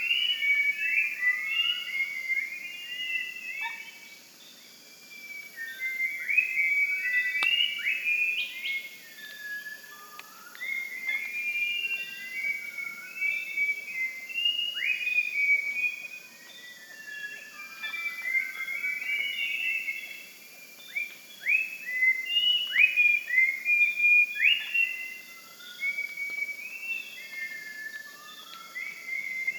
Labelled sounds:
Rufous-crowned Babbler (Malacopteron magnum)
- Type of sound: song